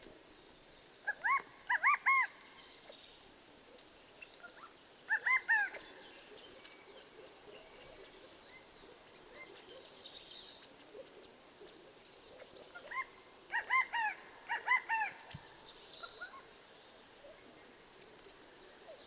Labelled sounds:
California Quail (Callipepla californica)